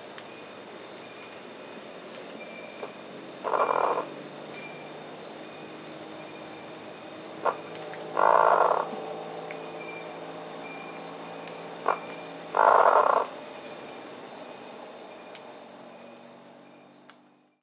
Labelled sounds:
Palawan Scops Owl (Otus fuliginosus)
- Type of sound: song